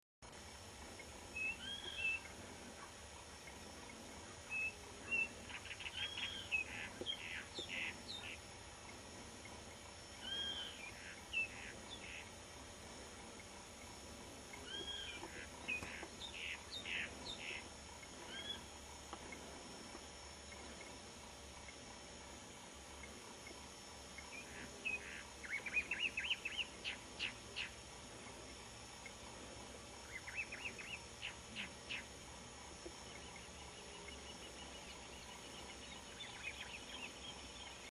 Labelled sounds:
Chalk-browed Mockingbird (Mimus saturninus)
- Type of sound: song
- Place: Minas, Uruguay
- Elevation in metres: 00
- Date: 2006-08-31 15:55
- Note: Is the same individual of the last record uploaded,including a perfect imitation of Tapera Naevia